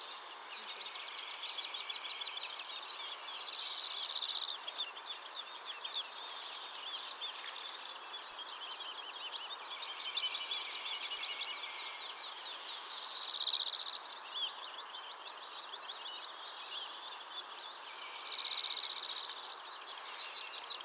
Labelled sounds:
Hawfinch (Coccothraustes coccothraustes)
- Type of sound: call
- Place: Forêt Domaniale des Trois Pignons (near Arbonne-la-Forêt), Seine-et-Marne, Île-de-France, France
- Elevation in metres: 70
- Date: 2020-02-22 07:30